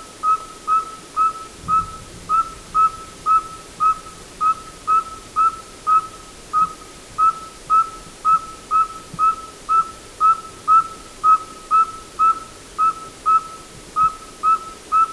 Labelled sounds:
Northern Saw-whet Owl (Aegolius acadicus)
- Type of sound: song